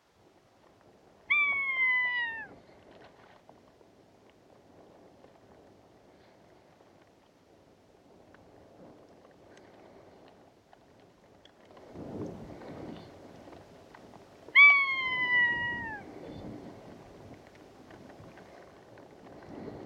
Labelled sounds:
Rough-legged Buzzard (Buteo lagopus)